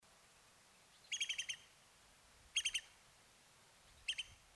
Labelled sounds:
Iberian Green Woodpecker (Picus sharpei)
- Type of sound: flight call
- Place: río jándula, sierra de andújar, jaén, andalucía, Spain
- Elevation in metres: 240
- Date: 2017-11-23
- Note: Grabado en un bosque mixto de encinas y pinos que rodea un río caudaloso